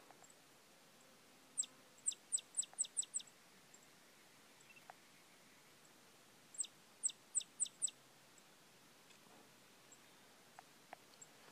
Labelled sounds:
Rufous-winged Sparrow (Peucaea carpalis)
- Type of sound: song
- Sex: male
- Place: Green Valley, Pima County, Arizona, United States
- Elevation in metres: 1200
- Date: 2015-02-21 07:00
- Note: male-female pair hopped up out of grass in response to call playback--in small bush; male started singing what was recorded